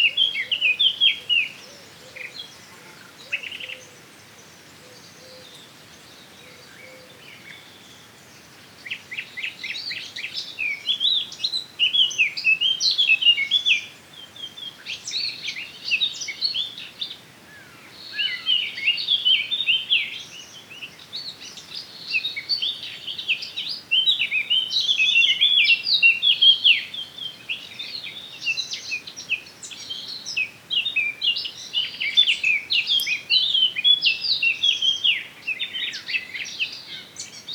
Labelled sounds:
Eurasian Blackcap (Sylvia atricapilla)
- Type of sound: song